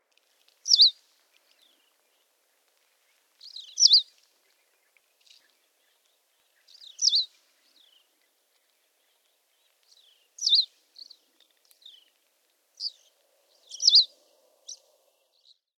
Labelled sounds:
Australian Pipit (Anthus australis)
- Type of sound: call
- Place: Tibooburra, New South Wales, Australia
- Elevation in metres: 180
- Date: 2016-09-06 08:30